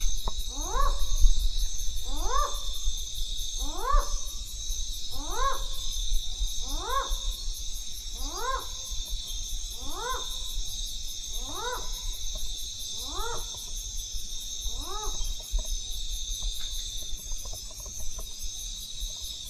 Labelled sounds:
Black-banded Owl (Strix huhula)
- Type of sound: song
- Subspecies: huhula
- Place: Wayabo, French Guiana
- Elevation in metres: 0
- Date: 2013-04-30 00:30